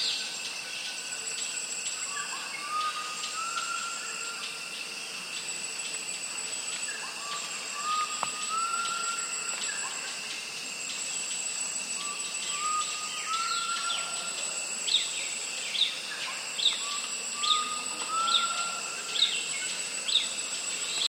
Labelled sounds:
Black Cuckoo (Cuculus clamosus)
- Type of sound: song